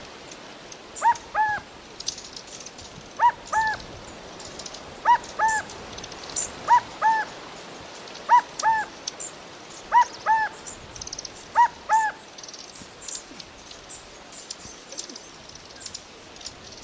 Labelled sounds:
Common Cuckoo (Cuculus canorus)
- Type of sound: song
- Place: Khar Turan National Park (near Biyārjomand), Shahrud, Semnan, Iran
- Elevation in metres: 1100
- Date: 2019-05-01 07:30